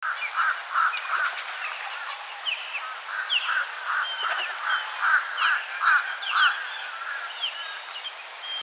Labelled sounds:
Fish Crow (Corvus ossifragus)
- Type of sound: call
- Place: Circle B Bar Reserve, Lakeland, Polk County, Florida, United States
- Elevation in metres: 30
- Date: 2019-01-14 12:57